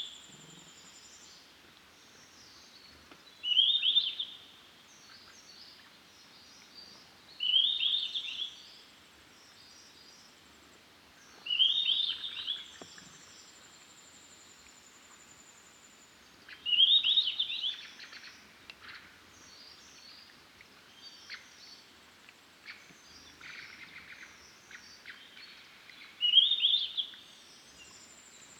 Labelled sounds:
White-browed Bush Robin (Tarsiger indicus)
- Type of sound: song